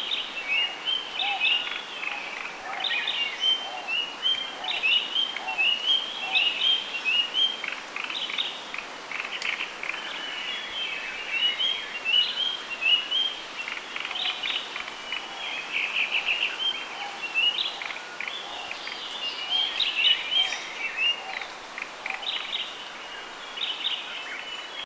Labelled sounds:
White-starred Robin (Pogonocichla stellata)